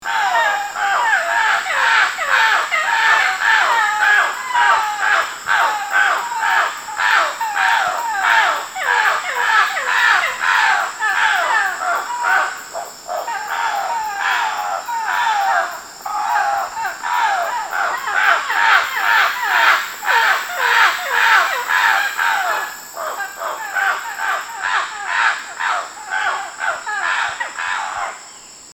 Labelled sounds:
Red-throated Caracara (Ibycter americanus)
- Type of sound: song
- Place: Yasuní Research Station, Parque Nacional Yasuní, Orellana, Ecuador
- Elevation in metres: 280
- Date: 2008-01-08 10:20